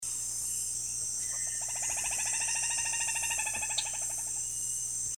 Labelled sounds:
Black-banded Crake (Laterallus fasciatus)
- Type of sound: call
- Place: Sacha Lodge, Sucumbios, Ecuador
- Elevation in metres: 250
- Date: 2006-08-05 17:30
- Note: Response to playback from a bird in grassy wet area amid flooded forest